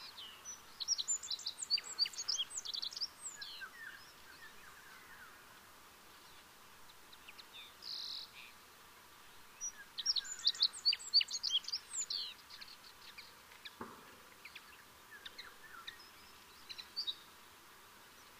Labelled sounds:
Rock Bunting (Emberiza cia)
- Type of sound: song